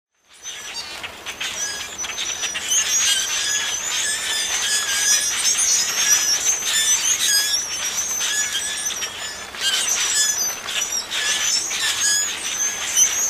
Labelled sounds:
Common Grackle (Quiscalus quiscula)
- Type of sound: call, flight call
- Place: River Lakes Conservation Area near Viera, Brevard Co, Florida, United States
- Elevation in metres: 0
- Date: 2018-12-06 07:20